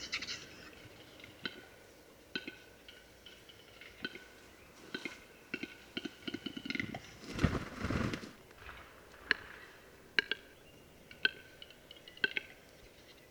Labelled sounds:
Western Capercaillie (Tetrao urogallus)
- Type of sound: song